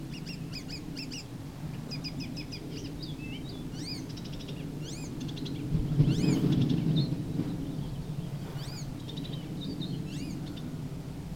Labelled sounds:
Icterine Warbler (Hippolais icterina)
- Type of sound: song
- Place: Ringsted, Ringsted Municipality, Region Zealand, Denmark
- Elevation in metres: 30
- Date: 2022-05-08 15:52